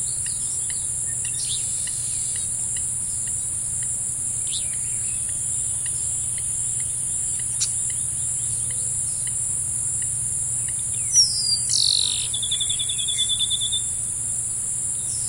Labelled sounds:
Yellow-hooded Blackbird (Chrysomus icterocephalus)